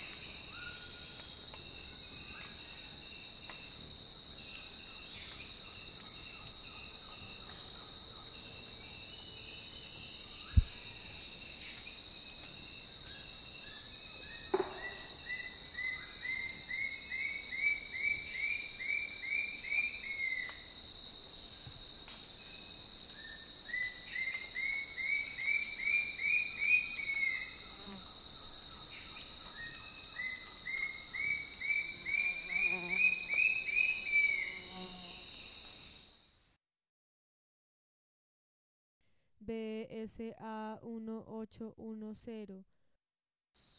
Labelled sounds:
Citron-bellied Attila (Attila citriniventris)